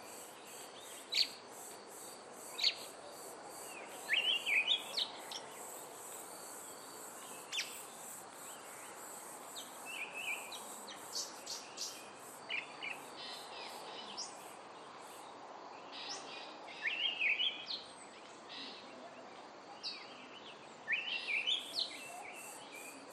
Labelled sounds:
Olive Thrush (Turdus olivaceus)
- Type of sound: call